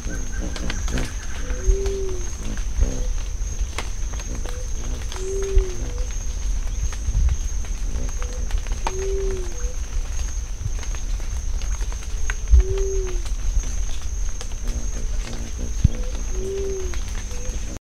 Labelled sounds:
Ruddy Quail-Dove (Geotrygon montana)
- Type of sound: song